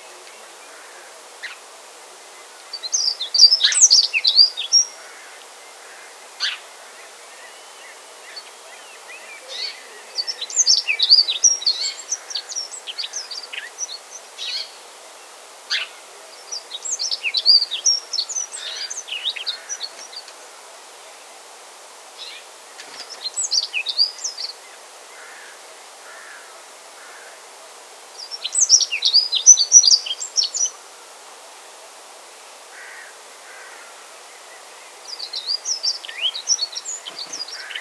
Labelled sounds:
Dunnock (Prunella modularis)
- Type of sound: song